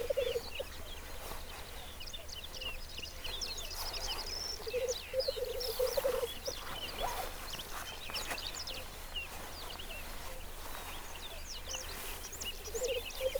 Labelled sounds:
Black Grouse (Lyrurus tetrix)
- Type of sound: song